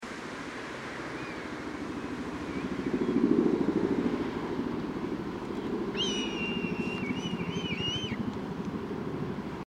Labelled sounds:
Red Kite (Milvus milvus)
- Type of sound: call
- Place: South Oxfordshire District, Oxfordshire, England, United Kingdom
- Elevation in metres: 150
- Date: 2017-06-08 14:30